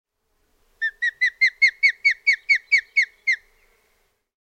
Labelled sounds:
Western Osprey (Pandion haliaetus)
- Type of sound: alarm call
- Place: Magön, Tierp, Uppsala län, Sweden
- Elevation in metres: 20
- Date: 2015-06-26 23:20